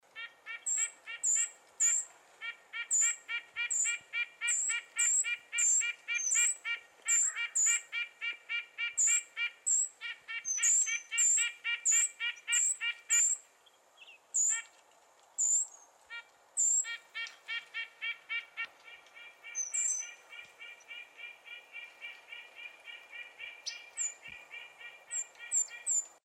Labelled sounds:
Red-breasted Nuthatch (Sitta canadensis)
- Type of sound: call
- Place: Middle Peak, San Diego, California, United States
- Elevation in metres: 1700
- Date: 1998-05-19
- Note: in response to pygmy-owl whistles (imitation)